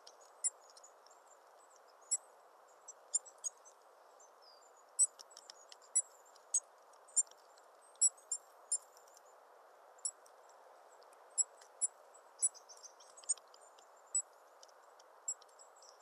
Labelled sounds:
Willow Tit (Poecile montanus)
- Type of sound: call